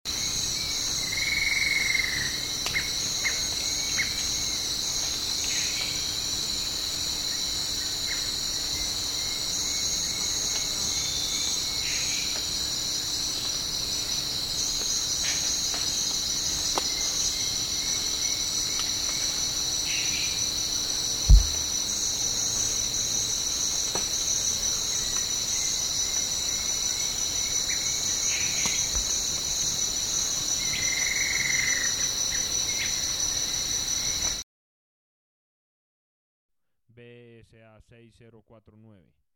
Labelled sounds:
Spot-backed Antwren (Herpsilochmus dorsimaculatus)
- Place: PNN Chiribiquete, cunaré- Amú, Colombia
- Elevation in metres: 350
- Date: 2001-01-02